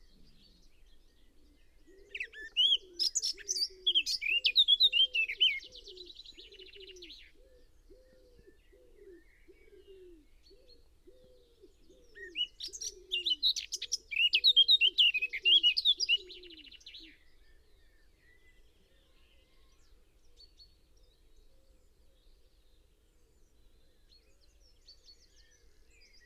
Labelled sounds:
Eurasian Blackcap (Sylvia atricapilla)
- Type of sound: song
- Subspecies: atricapilla
- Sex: male
- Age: adult
- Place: Ryedale District (near Helperthorpe), North Yorkshire, England, United Kingdom
- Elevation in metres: 80
- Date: 2023-05-17 06:50